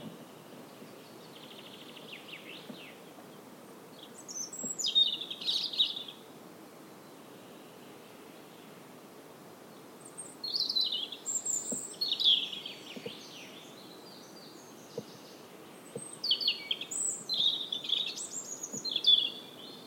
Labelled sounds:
European Robin (Erithacus rubecula)
- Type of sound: song